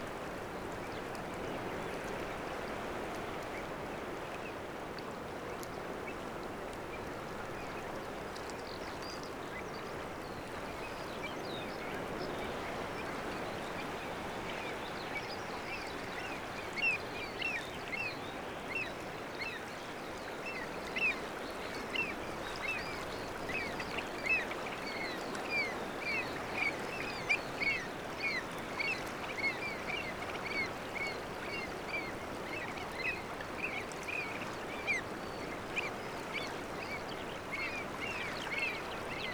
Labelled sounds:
Pied Avocet (Recurvirostra avosetta)
- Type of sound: call